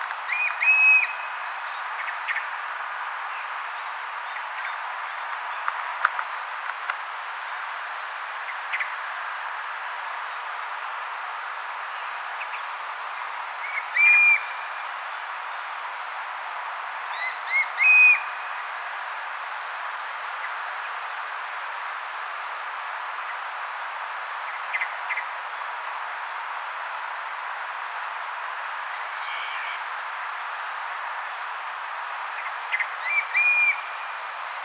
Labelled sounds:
Changeable Hawk-Eagle (Nisaetus cirrhatus)
- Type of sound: call
- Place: Tuas, Singapore
- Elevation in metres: 10
- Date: 2020-04-05 17:32
- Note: Juvenile calling from nest